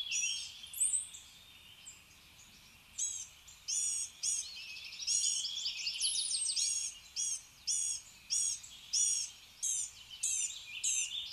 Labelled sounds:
Blue-grey Gnatcatcher (Polioptila caerulea)
- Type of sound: song